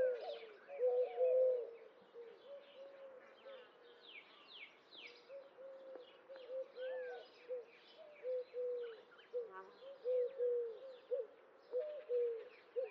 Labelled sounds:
Eurasian Collared Dove (Streptopelia decaocto)